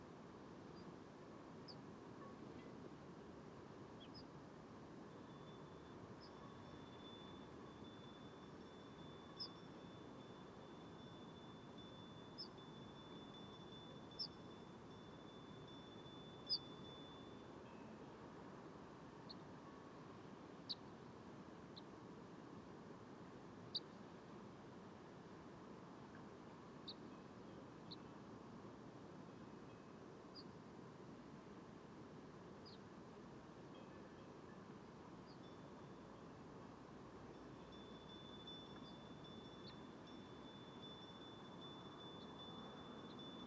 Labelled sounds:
Ortolan Bunting (Emberiza hortulana)
- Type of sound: nocturnal flight call
- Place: Saint-Pierre-dels-Forçats, Pyrénées-Orientales, Occitanie, France
- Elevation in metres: 1600
- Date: 2020-09-02 06:00
- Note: A flock of migrating ortolans by night